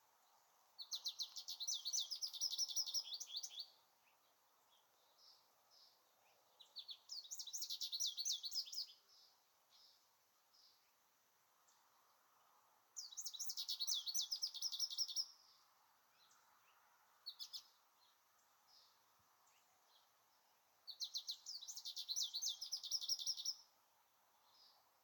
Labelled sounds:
American Goldfinch (Spinus tristis)
- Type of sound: song
- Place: Okanagan-Similkameen, British Columbia, Canada
- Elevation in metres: 340
- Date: 2022-07-22 17:00